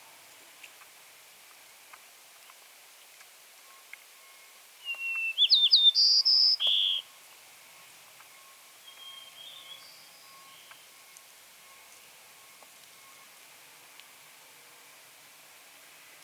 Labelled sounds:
White-crowned Sparrow (Zonotrichia leucophrys)
- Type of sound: song